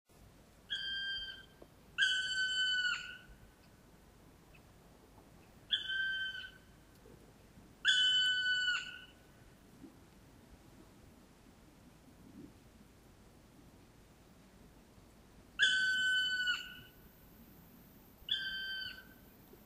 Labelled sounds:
Black Woodpecker (Dryocopus martius)
- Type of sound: call
- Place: Oder-Spree (near Storkow (Mark)), Brandenburg, Germany
- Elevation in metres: 40
- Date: 2019-09-25 13:38